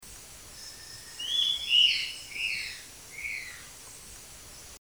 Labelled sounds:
Reddish-winged Bare-eye (Phlegopsis erythroptera)
- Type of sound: song
- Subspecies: erythroptera
- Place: Yasuní Research Station, Parque Nacional Yasuní, Orellana, Ecuador
- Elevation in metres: 250
- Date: 2010-08-23 09:00
- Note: distant and off target, at a large antswarm